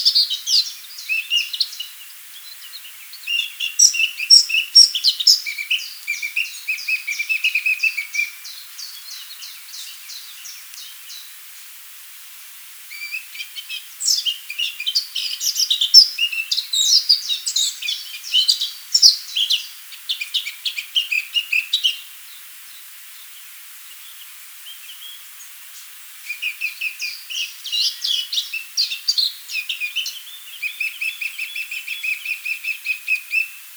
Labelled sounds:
Eurasian Blackcap (Sylvia atricapilla)